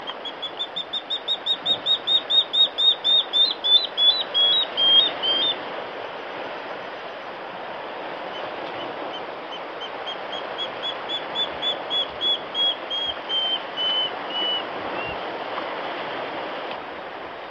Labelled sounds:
Water Thick-knee (Burhinus vermiculatus)
- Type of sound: song
- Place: Lazy Lagoon, Ras Kutani, Tanzania
- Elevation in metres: 3
- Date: 2011-12-10 22:00
- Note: Zoom H4n Røde videoMic